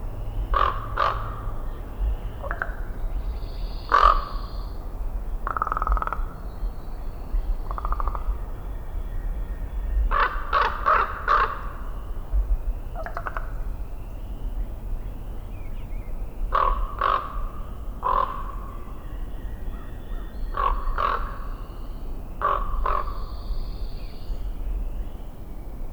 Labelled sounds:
Northern Raven (Corvus corax)
- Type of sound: call